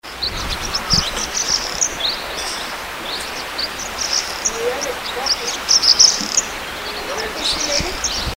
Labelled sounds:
Black-capped Swallow (Atticora pileata)
- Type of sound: call
- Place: Fuentes Georginas, Quetzaltenango, Guatemala
- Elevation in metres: 2300
- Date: 2013-03-07 14:30
- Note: Several birds sitting on the wires over the valley, a few also seen in flight